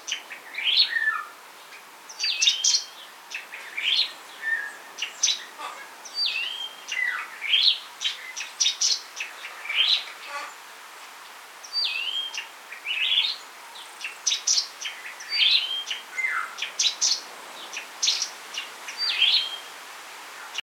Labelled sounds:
Levaillant's Cisticola (Cisticola tinniens)
- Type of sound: song